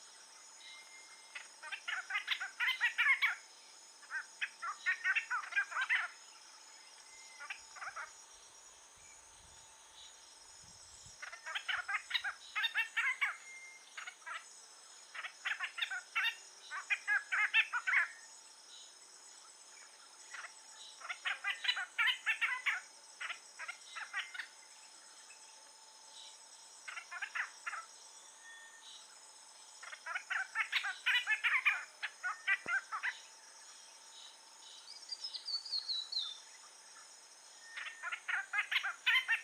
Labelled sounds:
Swamp Palm Bulbul (Thescelocichla leucopleura)
- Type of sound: song
- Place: Wulki Farm, Careysburg, Montserrado, Liberia
- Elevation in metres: 30
- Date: 2018-05-06 07:45